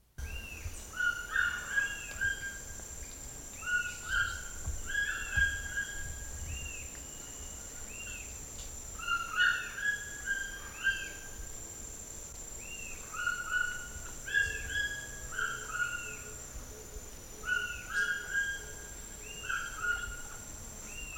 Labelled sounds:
White-throated Toucan (Ramphastos tucanus)
- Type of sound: song
- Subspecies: cuvieri
- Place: PNN Chiribiquete, Solano, Caquetá, Colombia
- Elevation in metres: 350
- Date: 2000-11-01